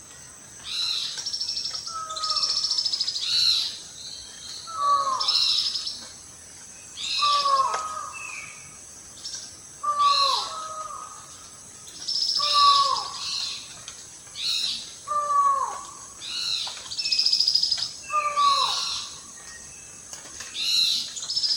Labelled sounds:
Blue-crowned Manakin (Lepidothrix coronata)
- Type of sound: song
- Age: adult
- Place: Pipeline Road, Soberania National Park, Panama
- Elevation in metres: 70
- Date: 2020-07-28 07:57
- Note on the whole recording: This was a bit of a shouting match between Chestnut-backed Antbirds and Blue-crowned Manakins, with the Collared Forest Falcons weighing-in also; I think the manakins won in this recording